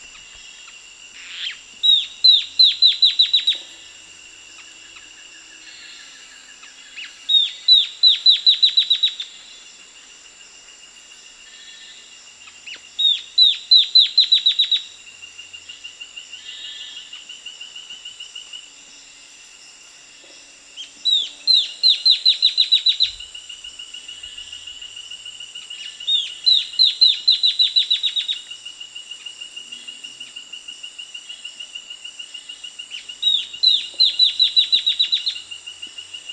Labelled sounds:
Dot-winged Antwren (Microrhopias quixensis)
- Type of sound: call, song
- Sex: female, male
- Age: adult
- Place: Extrema, Bolivia
- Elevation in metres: 260
- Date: 2022-12-17 17:34